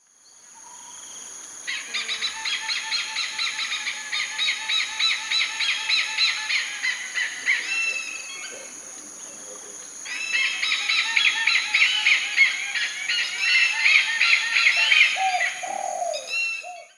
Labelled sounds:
Oriental Pied Hornbill (Anthracoceros albirostris)
- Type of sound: call
- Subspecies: albirostris
- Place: Huai Kha Khaeng Wildlife Sanctuary, Amphoe Mae Poen, Chang Wat Nakhon Sawan, Thailand
- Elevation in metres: 220
- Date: 2014-12-07 16:30